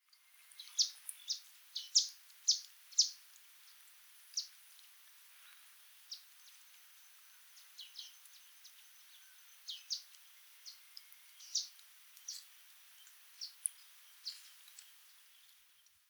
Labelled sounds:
Rufescent Prinia (Prinia rufescens)
- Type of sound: call
- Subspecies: beavani
- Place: Vang Nam Phueng, Vientiane Prefecture, Laos
- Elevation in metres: 220
- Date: 2022-12-23 09:30
- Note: Calls by a small group